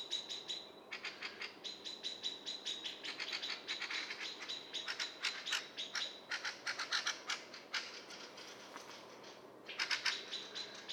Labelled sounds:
Fieldfare (Turdus pilaris)
- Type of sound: alarm call